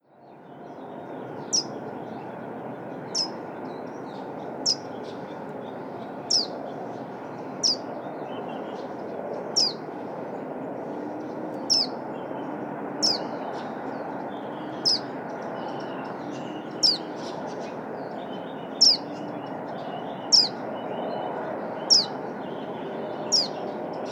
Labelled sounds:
Verdin (Auriparus flaviceps)
- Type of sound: call
- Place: Cattle Call Park, Brawley, Imperial County, California, United States
- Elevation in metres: -50
- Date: 2017-02-15 7:22
- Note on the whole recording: Bird directly above me in tree at edge of park